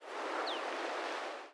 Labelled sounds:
Snow Bunting (Plectrophenax nivalis)
- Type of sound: flight call
- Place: Reykjavík, Capital Region, Iceland
- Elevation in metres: 0
- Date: 2020-01-17 11:15
- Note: Bird flying along a seaside. High pass filter 300 Hz 48 dB, ZOOM H1n